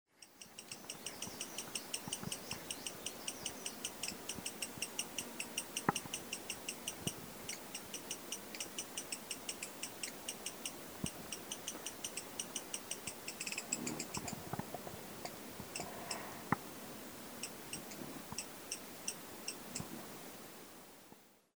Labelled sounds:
Purple-throated Sunangel (Heliangelus viola)
- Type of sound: call
- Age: adult
- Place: Cerro Tomagato, Zaruma, El Oro, Ecuador
- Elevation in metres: 2500
- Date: 2019-08-10 10:30